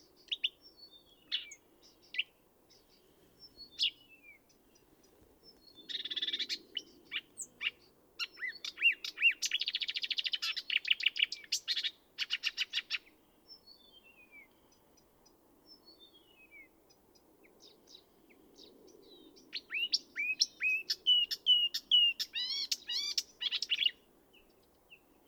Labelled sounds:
Marsh Warbler (Acrocephalus palustris)
- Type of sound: song